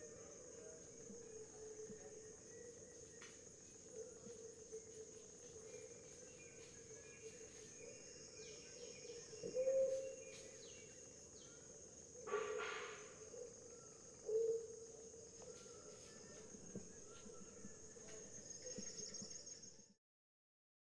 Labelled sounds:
Mottled Wood Owl (Strix ocellata)
- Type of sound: call